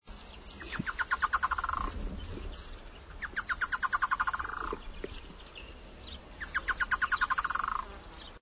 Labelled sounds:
Chotoy Spinetail (Schoeniophylax phryganophilus)
- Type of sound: call
- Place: Ballesteros Sud, Union, Córdoba, Argentina
- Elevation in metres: 160
- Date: 1983-11-06 11:00